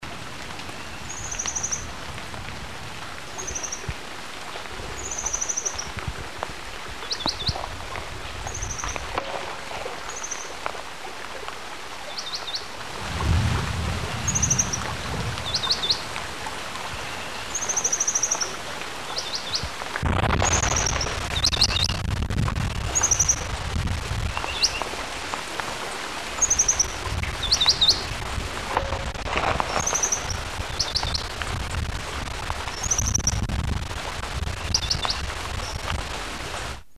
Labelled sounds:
Red-hooded Tanager (Piranga rubriceps)
- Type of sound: song
- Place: Entre La Romelia y El Planchon (PNN Munchique), Charguayaco, Vereda La Romelia, Mpio El Tambo, Cauca, Colombia
- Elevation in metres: 2300
- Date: 2000-09-27